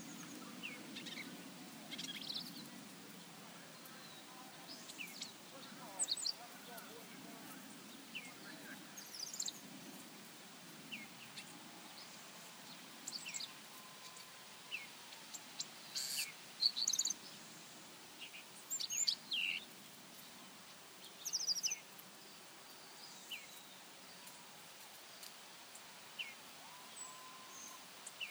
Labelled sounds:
Bewick's Wren (Thryomanes bewickii)